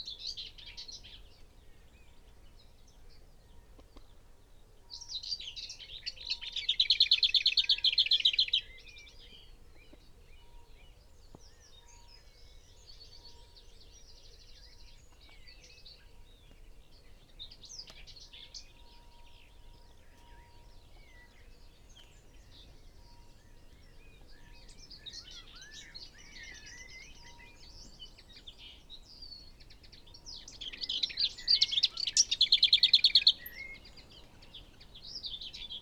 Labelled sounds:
Lesser Whitethroat (Curruca curruca)
- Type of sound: song